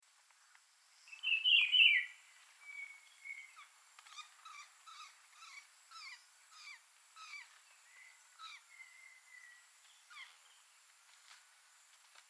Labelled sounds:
Rufous-browed Peppershrike (Cyclarhis gujanensis)
- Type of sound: call, song
- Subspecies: gujanensis
- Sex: male
- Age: adult
- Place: Barba Azul Nature Reserve, Beni, Bolivia
- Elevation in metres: 150
- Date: 2021-11-14 16:37
- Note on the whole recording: widely-spaced songs; not seen; interval shortened at 3:02 for another section with an atypical song type